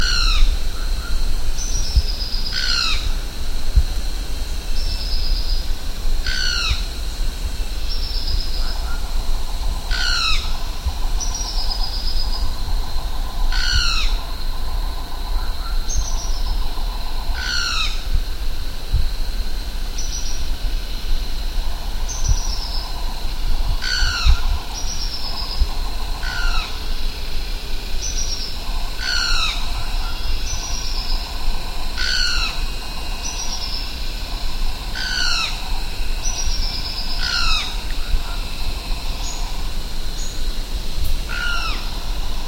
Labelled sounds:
Great Barbet (Psilopogon virens)
- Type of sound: call
- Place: Guangdong province, Nan Kun Shan, China
- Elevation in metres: 550
- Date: 2011-07-03